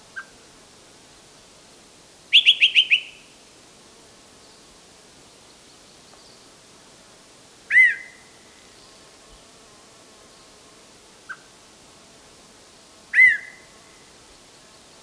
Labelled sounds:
Yellow-breasted Chat (Icteria virens)
- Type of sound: call, song
- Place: Bear Canyon, Pryor Mountains, Carbon County, Montana, United States
- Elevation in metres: 1600
- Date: 2017-05-20 13:23